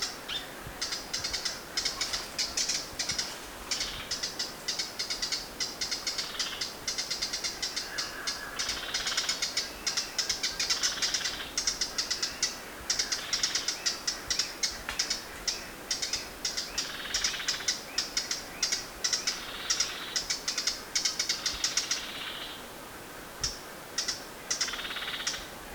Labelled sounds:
Olive Sunbird (Cyanomitra olivacea)
- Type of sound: call